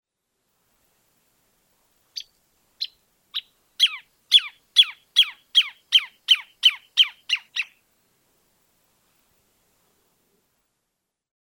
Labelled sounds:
Greater Thornbird (Phacellodomus ruber)
- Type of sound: call
- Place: Jaukanigas, Las Garzas, norte de Santa Fe, Argentina